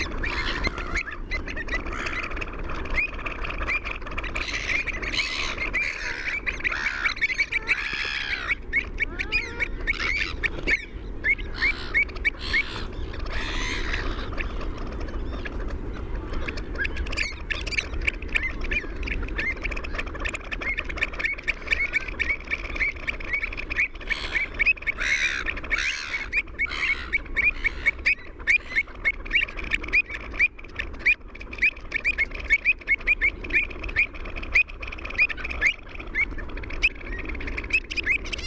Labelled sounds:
Pied Avocet (Recurvirostra avosetta)
- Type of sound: call